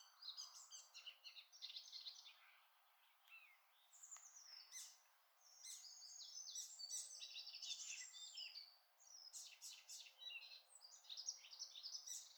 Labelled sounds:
Icterine Warbler (Hippolais icterina)
- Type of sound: song